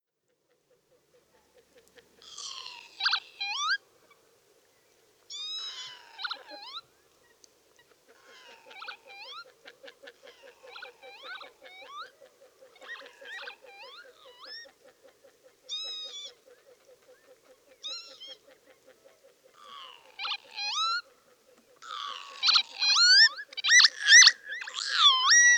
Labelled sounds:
Northern Lapwing (Vanellus vanellus)
- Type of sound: song
- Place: Mörkö, Södermanland, Sweden
- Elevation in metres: 0
- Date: 2021-04-07 18:27
- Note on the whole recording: Recorded: • song, chaaew-á-á-o-wee ayhrre-willuch-o-weep General observations: Open fields, close to an overgrown lake. Two lapwings in display-flight. Mostly sunny. Temperature: 1°C/33.8 °F. Northerly wind, light breeze. Sound classification and rendering: NatureGuides, 2020, Birds of Western Palearctic, AppStore. Recording equipment: Dodotronic Hi-sound Stereo AOL Parabolic Microphone, Olympus LS-P4 Recorder